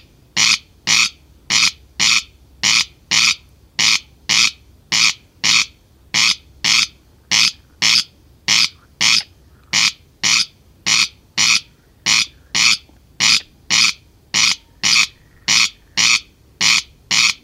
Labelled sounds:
Corn Crake (Crex crex)
- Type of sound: song